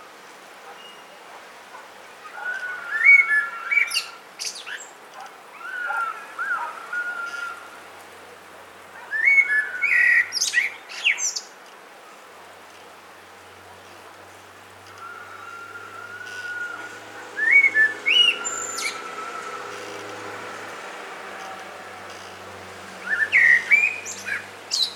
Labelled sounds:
Common Blackbird (Turdus merula)
- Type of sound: song